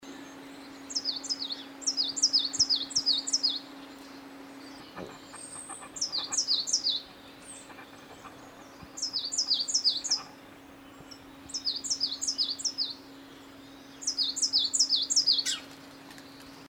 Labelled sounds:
Coal Tit (Periparus ater)
- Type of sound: song
- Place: Cilgwyn, Carmarthenshire, Wales, United Kingdom
- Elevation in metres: 80
- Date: 2018-03-03 17:00